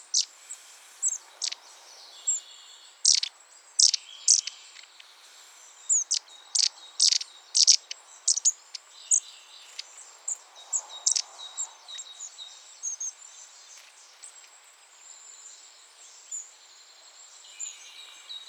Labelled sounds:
Long-tailed Tit (Aegithalos caudatus)
- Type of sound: call
- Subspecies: caudatus
- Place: Bol'shaya Rechka, Irkutsky District, Irkutskaya oblast', Russian Federation
- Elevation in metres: 460
- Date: 2019-06-18 11:00